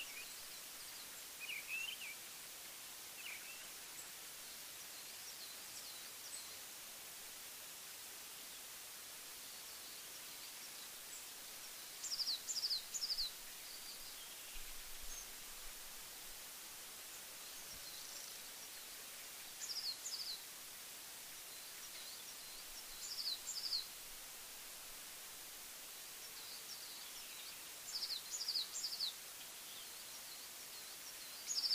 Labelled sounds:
Mistle Thrush (Turdus viscivorus)